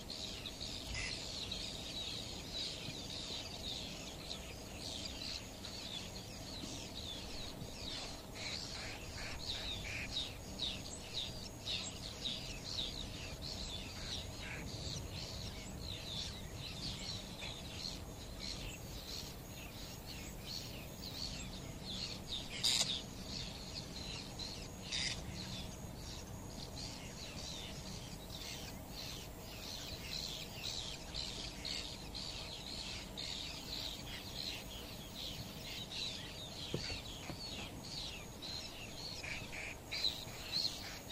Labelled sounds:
Whiskered Tern (Chlidonias hybrida)